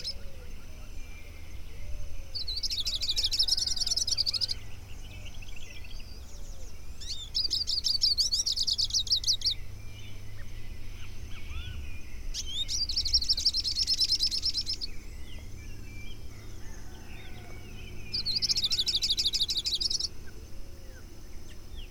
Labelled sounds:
Hooded Siskin (Spinus magellanicus)
- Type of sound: song